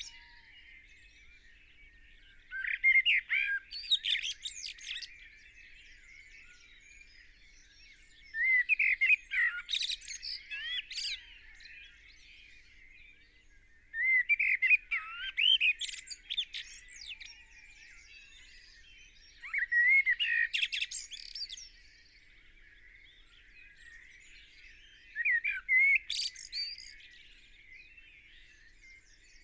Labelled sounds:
Common Blackbird (Turdus merula)
- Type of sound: song